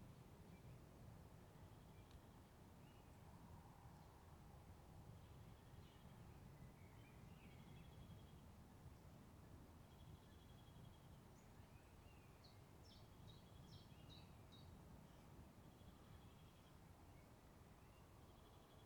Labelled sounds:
Common Chiffchaff (Phylloscopus collybita)